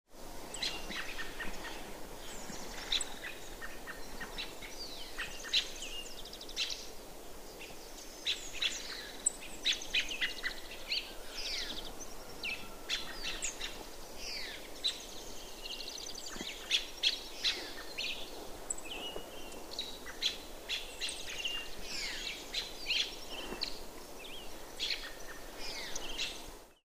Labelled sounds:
Rufous-collared Thrush (Turdus rufitorques)
- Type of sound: call
- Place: Chiabal, Huehuetenango, Guatemala
- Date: 2024-02-16 06:00